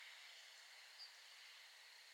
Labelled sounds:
Yellowhammer (Emberiza citrinella)
- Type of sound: flight call, nocturnal flight call
- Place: Sainte-Feyre, Creuse, Nouvelle-Aquitaine, France
- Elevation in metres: 440
- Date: 2020-04-28 05:49